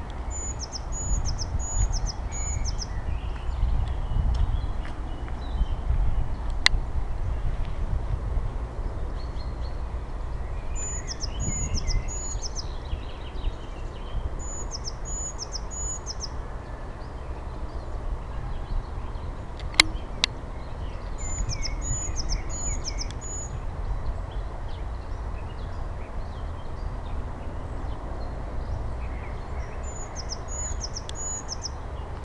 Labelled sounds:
Eurasian Blue Tit (Cyanistes caeruleus)
- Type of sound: song